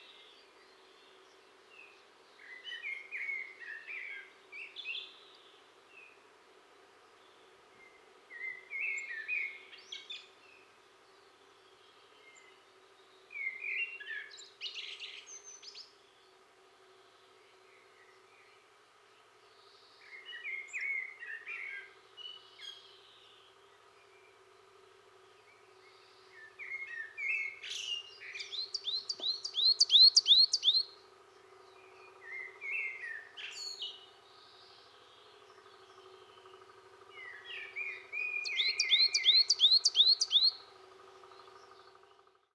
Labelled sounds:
Coal Tit (Periparus ater)